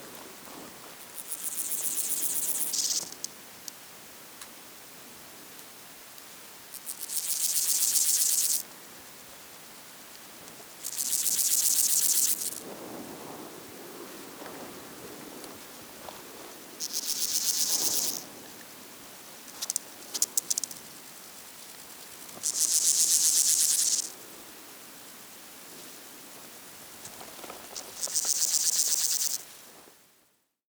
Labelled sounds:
Uhagon's Grasshopper (Omocestus uhagonii)